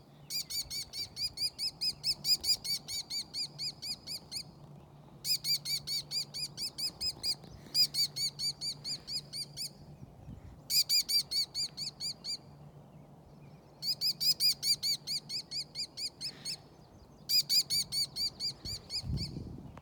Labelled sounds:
American Kestrel (Falco sparverius)
- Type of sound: alarm call
- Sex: male
- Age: adult
- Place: MPG Ranch, Missoula County, Montana, United States
- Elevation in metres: 950
- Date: 2021-07-07